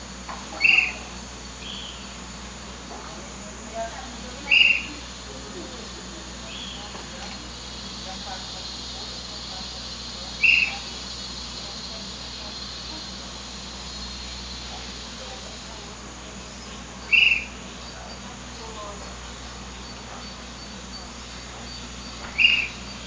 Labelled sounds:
Short-crested Flycatcher (Myiarchus ferox)
- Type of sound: call
- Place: Cristalino Jungle Lodge, MT, Brazil
- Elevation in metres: 260
- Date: 2018-08-13 15:00
- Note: Call and response of two individuals within the lodge grounds